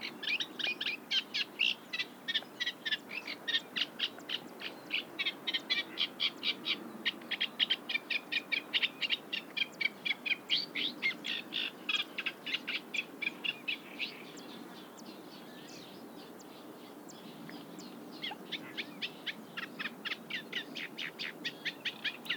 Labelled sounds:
Eurasian Reed Warbler (Acrocephalus scirpaceus)
- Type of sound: song